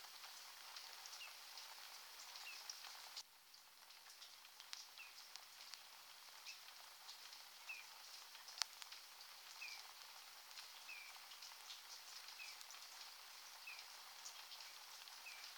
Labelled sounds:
Eurasian Dotterel (Charadrius morinellus)
- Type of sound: nocturnal flight call
- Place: Garraf (near Vilanova i la Geltrú), Barcelona, Catalunya, Spain
- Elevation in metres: 20
- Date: 2020-04-21 05:30